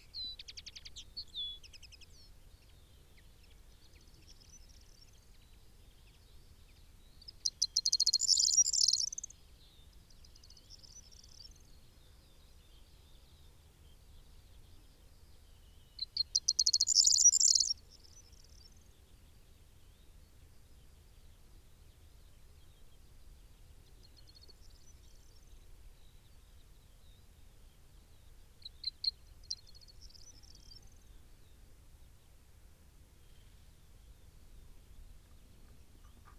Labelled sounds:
Corn Bunting (Emberiza calandra)
- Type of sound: song